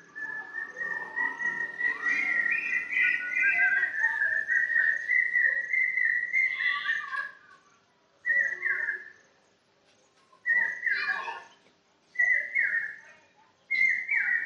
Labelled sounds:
Common Hawk-Cuckoo (Hierococcyx varius)